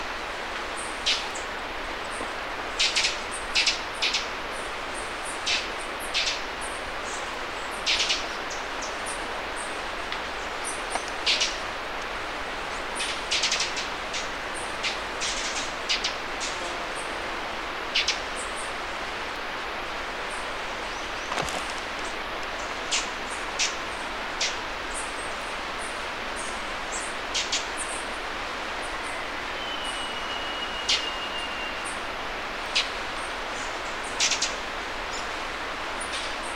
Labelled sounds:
Fulvous-crested Tanager (Tachyphonus surinamus)
- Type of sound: call
- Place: Lower escalera, Bolivar, Venezuela
- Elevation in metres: 200
- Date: 2002-07-26 10:00
- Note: ID certainty 100%. (Archiv. tape 153 side B track 22 seq. A)